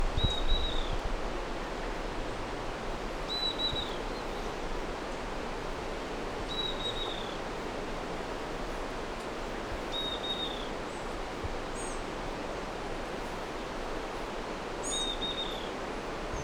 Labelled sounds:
Southern Beardless Tyrannulet (Camptostoma obsoletum)
- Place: Villamaría, Caldas, Colombia
- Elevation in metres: 1600
- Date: 2021-02-06 06:30